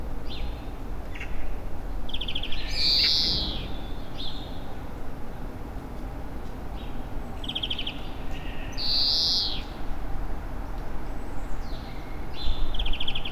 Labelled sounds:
European Greenfinch (Chloris chloris)
- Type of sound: song
- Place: Berlin, Berlin, Germany
- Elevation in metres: 40
- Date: 2017-03-07 07:00